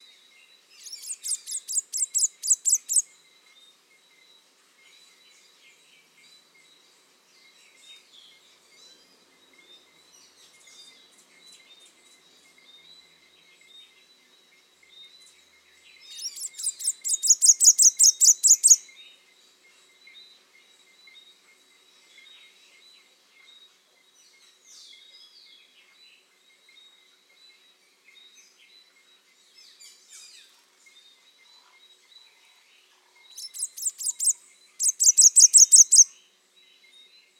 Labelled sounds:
Lesser Antillean Bullfinch (Loxigilla noctis)
- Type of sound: song
- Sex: male
- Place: Castries, St Lucia
- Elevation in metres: 20
- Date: 2005-07-04 06:30